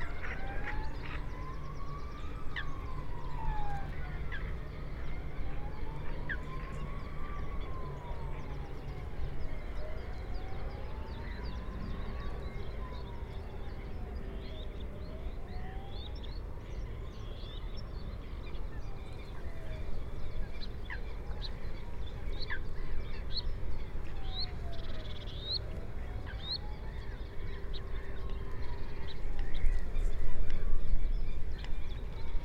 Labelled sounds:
Black-necked Grebe (Podiceps nigricollis)
- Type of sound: song